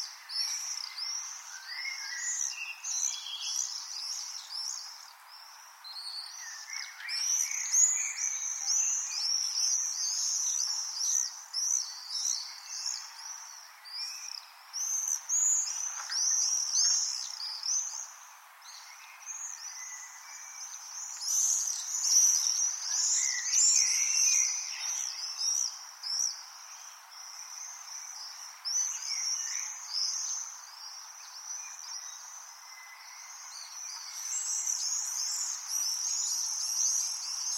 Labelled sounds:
Common Swift (Apus apus)
- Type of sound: flight call